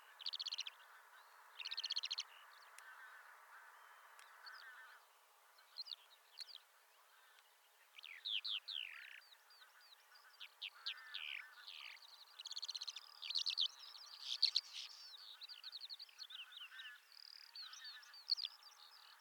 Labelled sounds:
Eurasian Skylark (Alauda arvensis)
- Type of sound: call
- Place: Asköviken, Västerås, Sweden
- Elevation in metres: 10
- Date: 2016-05-08 05:39
- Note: Calls from two birds on low height above a field